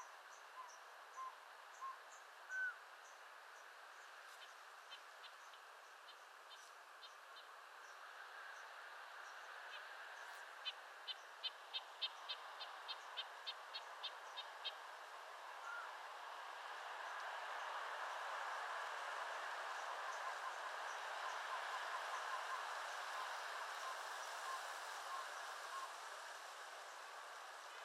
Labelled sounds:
Mountain Pygmy Owl (Glaucidium gnoma)
- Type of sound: call